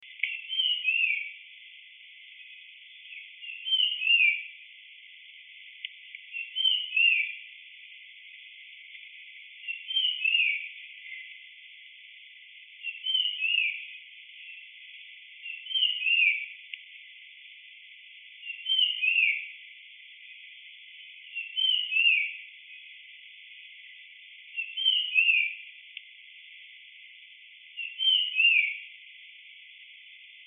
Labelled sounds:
Puff-throated Babbler (Pellorneum ruficeps)
- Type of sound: call, song
- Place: Aldona, North Goa, Goa, India
- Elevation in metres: 0
- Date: 2012-06-27 17:19